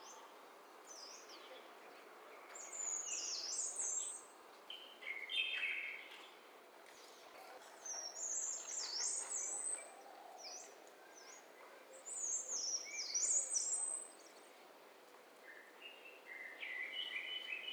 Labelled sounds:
Yellow-browed Warbler (Phylloscopus inornatus)